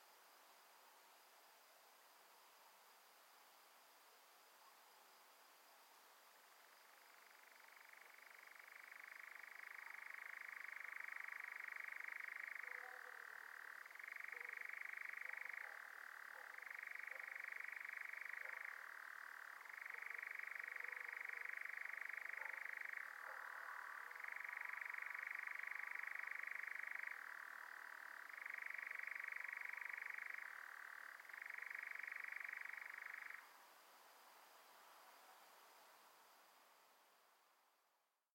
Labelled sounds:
European Nightjar (Caprimulgus europaeus)
- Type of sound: song